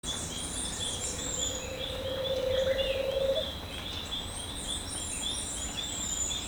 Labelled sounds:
Scaled Antpitta (Grallaria guatimalensis)
- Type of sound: song
- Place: Ecoparque los Alcazares, Manizales, Caldas, Colombia
- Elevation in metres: 2000
- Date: 2017-11-12 15:30